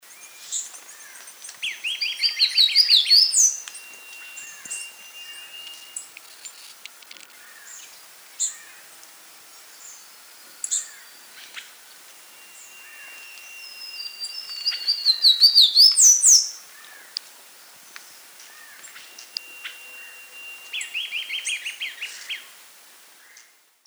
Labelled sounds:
Black-capped Piprites (Piprites pileata)
- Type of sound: song
- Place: Itatiaia National Park. Agulhas Negras road, Brazil
- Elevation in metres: 1800
- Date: 1997-05-10 06:54